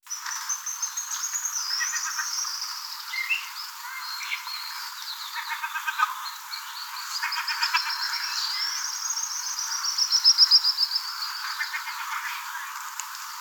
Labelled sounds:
Pigeon Guillemot (Cepphus columba)
- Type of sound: song
- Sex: male
- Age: adult
- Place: Coos Bay, Coos County, Oregon, United States
- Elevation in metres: 0
- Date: 2021-03-21 13:52
- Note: Recorded with Samsung S20 using Rec Forge II app. Cropped, amplified and background sounds filtered using Raven Lite and Audacity